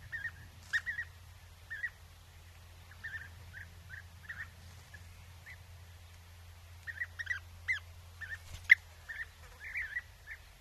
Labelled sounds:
European Bee-eater (Merops apiaster)